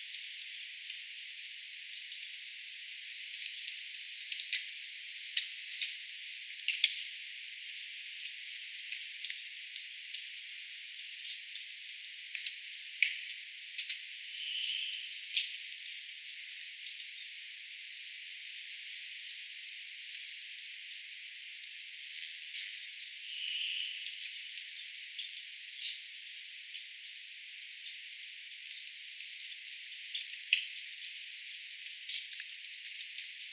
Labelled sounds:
Red Crossbill (Loxia curvirostra)
- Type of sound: song